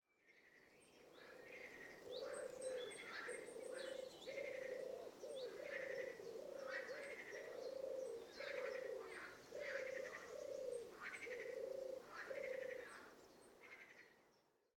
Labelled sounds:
European Turtle Dove (Streptopelia turtur)
- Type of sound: song
- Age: adult
- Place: Arrondissement des Sables-d'Olonne (near Jard-sur-Mer), Vendée, Pays de la Loire, France
- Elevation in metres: 0
- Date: 2023-04-26 17:02